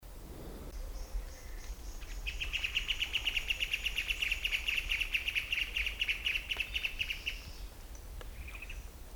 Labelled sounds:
White-collared Foliage-gleaner (Anabazenops fuscus)
- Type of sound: song
- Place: Parque Nacional Itatiaia (Hotel Simon), Rio de Janeiro, Brazil
- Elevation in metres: 1080
- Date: 2004-02-23